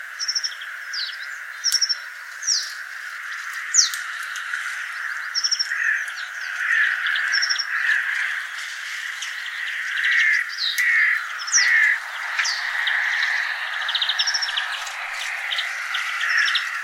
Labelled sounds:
Dunnock (Prunella modularis)
- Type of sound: call
- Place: Straumsbukta SNI, Norway
- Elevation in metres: 10
- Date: 2014-09-17 06:30